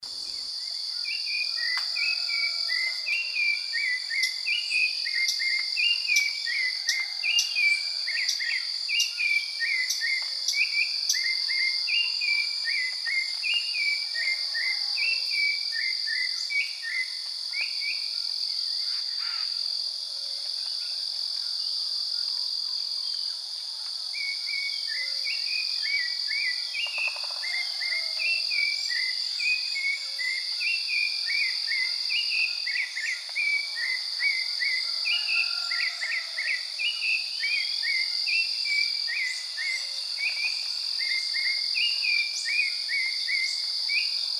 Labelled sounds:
Cocoa Thrush (Turdus fumigatus)
- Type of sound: song
- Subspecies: fumigatus
- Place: Saül, French Guiana
- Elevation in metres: 220
- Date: 2015-01-25 7:35